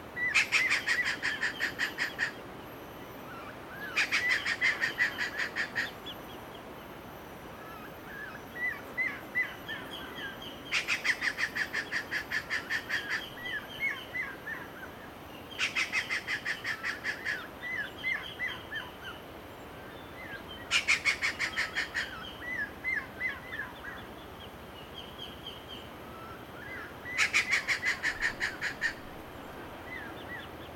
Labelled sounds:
Stork-billed Kingfisher (Pelargopsis capensis)